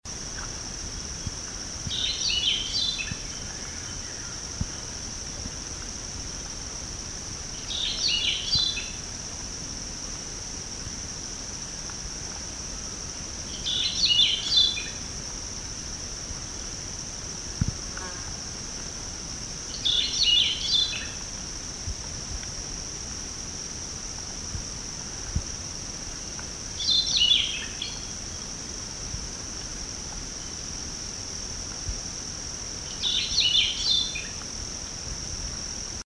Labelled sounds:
Black-headed Nightingale-Thrush (Catharus mexicanus)
- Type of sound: song
- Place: Road from Gomez Farias to Rancho del Cielo, Tamaulipas, Mexico
- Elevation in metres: 850
- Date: 1991-08-05
- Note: Natural song phrases